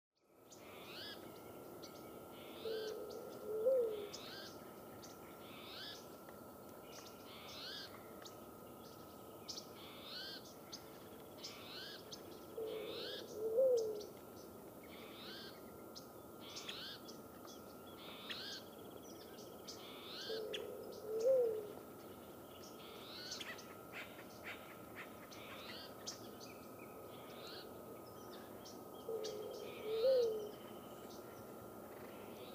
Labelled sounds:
Mourning Dove (Zenaida macroura)
- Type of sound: song
- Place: Blue Sky Ecological Reserve (near Poway), San Diego County, California, United States
- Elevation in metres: 220
- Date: 2018-01-25 07:20